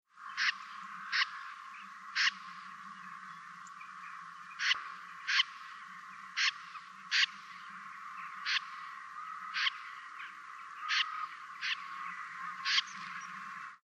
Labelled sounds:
Common Snipe (Gallinago gallinago)
- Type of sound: call
- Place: Achterhaven Zeebrugge, West-Vlaanderen, Belgium
- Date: 2007-11-04 11:20